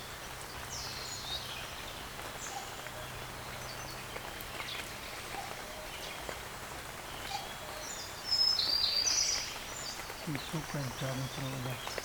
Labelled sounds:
Tristram's Bunting (Emberiza tristrami)
- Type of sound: song